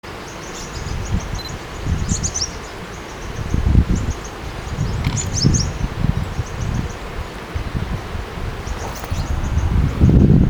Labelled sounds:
Crimson Sunbird (Aethopyga siparaja)
- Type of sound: call
- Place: Krông Bông, Đắk Lắk, Vietnam
- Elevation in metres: 650
- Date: 2015-12-29 09:00